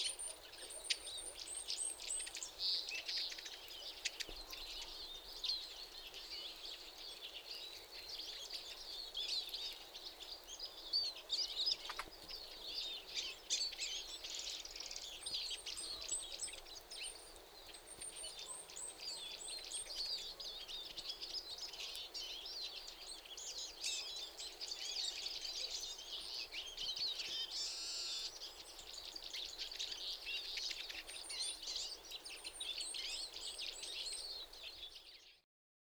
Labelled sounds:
Eurasian Siskin (Spinus spinus)